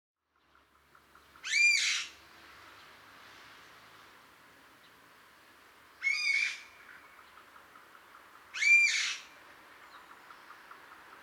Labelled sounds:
Chinese Bamboo Partridge (Bambusicola thoracicus)
- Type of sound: call, song
- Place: Lake Inba Numa, Narita, Japan
- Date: 2015-05-17 8:00